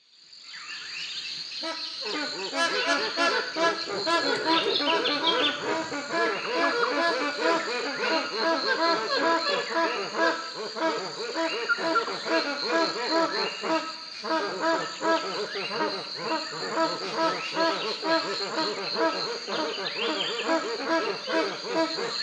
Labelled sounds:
Magpie Goose (Anseranas semipalmata)
- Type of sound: call
- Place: Sweetwater Lake, Lakefield NP, Queensland, Australia
- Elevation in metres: 20
- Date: 2018-09-02 07:00